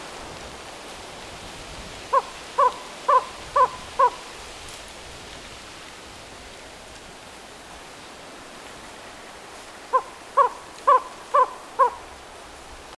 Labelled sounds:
Torotoroka Scops Owl (Otus madagascariensis)
- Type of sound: song